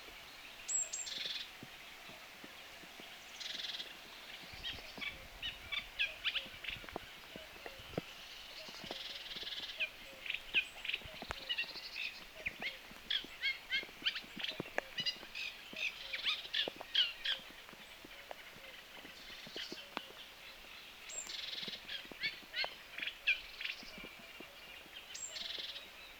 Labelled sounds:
Eurasian Reed Warbler (Acrocephalus scirpaceus)
- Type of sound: song